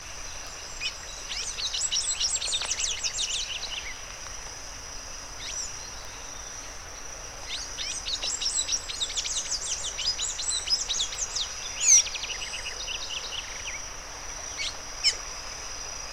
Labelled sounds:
Palm Tanager (Thraupis palmarum)
- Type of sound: song
- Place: Gran Sabana southern side, Bolivar, Venezuela
- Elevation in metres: 800
- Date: 2002-07-30 07:00
- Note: ID certainty 100%. (Archiv. tape 156 side A track 12 seq. A)